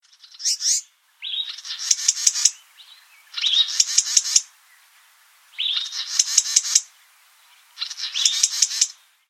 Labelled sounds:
Blue-mantled Crested Flycatcher (Trochocercus cyanomelas)
- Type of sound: call
- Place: Shaw Park, Bathurst District, Eastern Cape, South Africa
- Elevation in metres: 70
- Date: 2018-08-25 08:26
- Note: Calling from valley bush